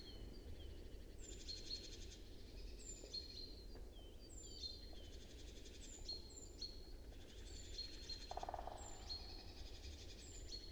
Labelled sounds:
Great Spotted Woodpecker (Dendrocopos major)
- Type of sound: drumming